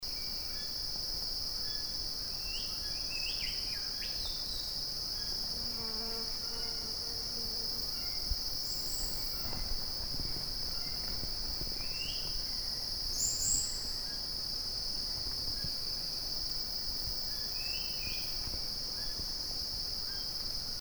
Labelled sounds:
Yellow-throated Whistler (Pachycephala macrorhyncha)
- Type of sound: song
- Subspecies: pelengensis
- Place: Kokolomboi, Peleng - site 2 above village, Indonesia
- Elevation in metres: 800
- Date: 2011-06-28 10:20
- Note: Some brief song phrases, not very distinct because of background noise [altitude approximate]